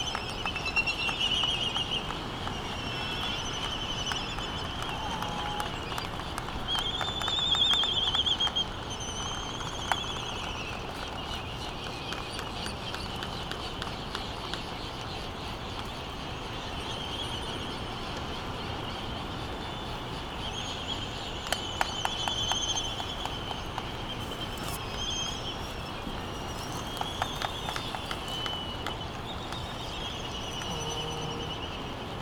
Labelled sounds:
Laysan Albatross (Phoebastria immutabilis)
- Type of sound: display